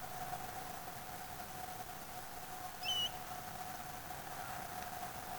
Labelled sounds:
European Golden Plover (Pluvialis apricaria)
- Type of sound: flight call
- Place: Tacumshin Lake (East End), County Wexford, Ireland
- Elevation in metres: 0
- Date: 2023-12-03 03:30